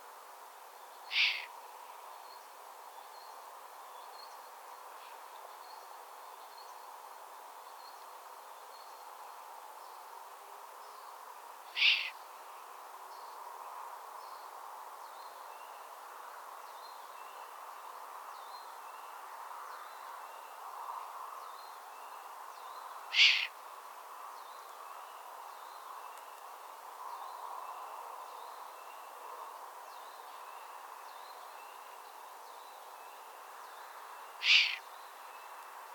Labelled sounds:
Eurasian Eagle-Owl (Bubo bubo)
- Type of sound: call
- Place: Falu gruva, Sweden
- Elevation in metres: 140
- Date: 2017-06-23 00:44
- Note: Calls from a bird on the top of the highest mining heap. Traffic noise filtered. The same occasion as XC376962